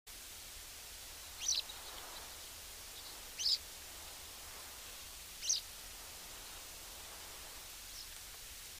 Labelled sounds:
Western Yellow Wagtail (Motacilla flava)
- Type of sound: flight call
- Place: salinas de bonanza, sanlúcar de barrameda, cádiz, andalucía, Spain
- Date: 2016-08-07